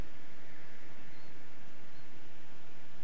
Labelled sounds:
Little Grebe (Tachybaptus ruficollis)
- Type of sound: nocturnal flight call
- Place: Saint-Vincent-sur-Jard, Vendée, Pays de la Loire, France
- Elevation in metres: 10
- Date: 2020-07-18 00:43